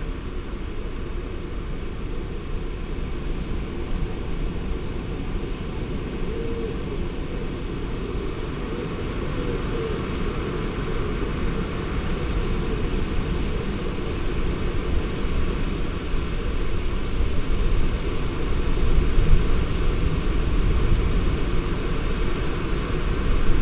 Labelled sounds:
Spotted Flycatcher (Muscicapa striata)